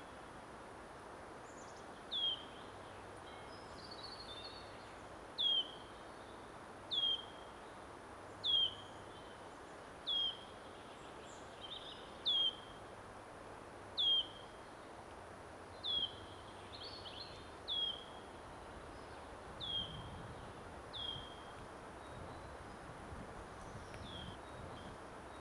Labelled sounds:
Wood Warbler (Phylloscopus sibilatrix)
- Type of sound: call